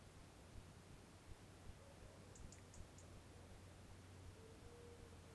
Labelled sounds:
European Robin (Erithacus rubecula)
- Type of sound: call
- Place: Gmina Białośliwie (near Dębówko Nowe), Powiat pilski, wielkopolskie, Poland
- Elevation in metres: 90
- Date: 2018-08-22 04:26